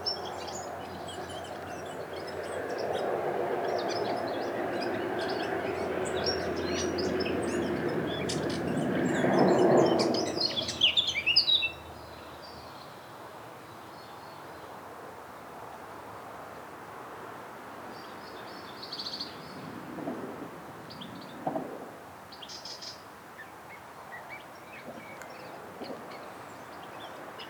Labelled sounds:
Eurasian Blackcap (Sylvia atricapilla)
- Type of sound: song